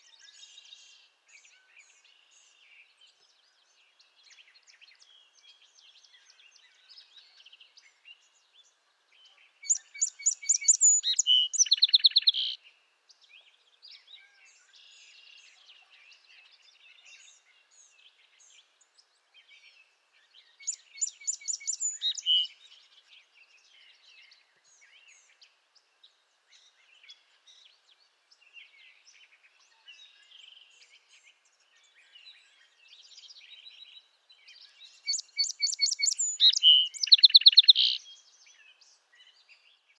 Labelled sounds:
Song Sparrow (Melospiza melodia)
- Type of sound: song